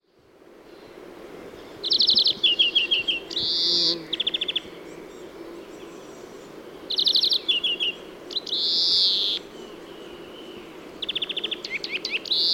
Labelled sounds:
European Greenfinch (Chloris chloris)
- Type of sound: song
- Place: Hällögern; Västerbotten, Sweden
- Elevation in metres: 0
- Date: 2023-07-14 13:00